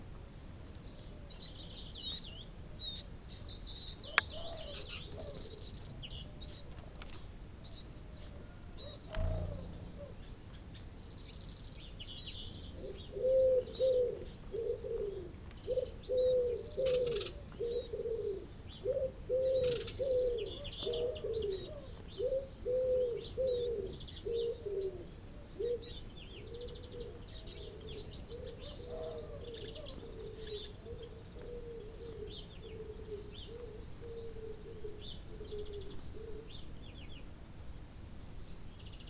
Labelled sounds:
Eurasian Wren (Troglodytes troglodytes)
- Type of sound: call
- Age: juvenile
- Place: Ryedale District (near Helperthorpe), North Yorkshire, England, United Kingdom
- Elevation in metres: 80
- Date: 2014-07-19 05:37
- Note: Wren fledgling calls soundscape ... not filtered ... LS 11 integral mics ... recorded close to nest